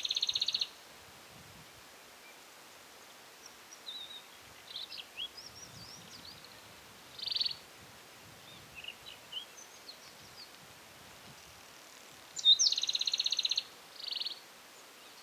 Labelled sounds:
Dusky Sunbird (Cinnyris fuscus)